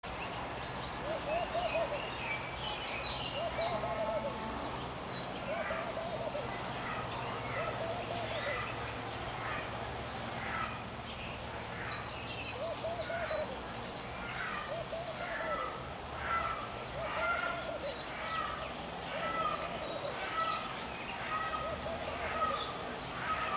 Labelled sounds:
Greenish Warbler (Phylloscopus trochiloides)
- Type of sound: song
- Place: Kitab, Kitab District, Kashkadarya Province, Uzbekistan
- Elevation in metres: 650
- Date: 2014-05-11 06:00